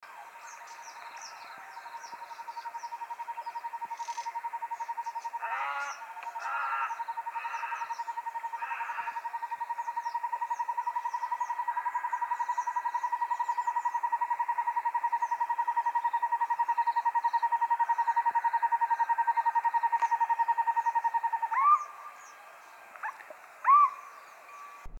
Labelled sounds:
Asian Barred Owlet (Glaucidium cuculoides)
- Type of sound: song
- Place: Kiat Ngong wetland, Laos
- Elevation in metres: 150
- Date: 2008-12-20 06:00